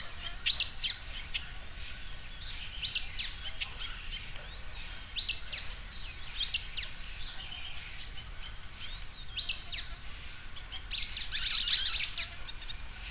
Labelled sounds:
Sulphur-bellied Flycatcher (Myiodynastes luteiventris)
- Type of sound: call
- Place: Palenque ruins, Chiapas, Mexico
- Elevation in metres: 50
- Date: 2003-04-08 08:30
- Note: ID certainty 100%. (Archiv. tape 162 side A track 47 seq. A)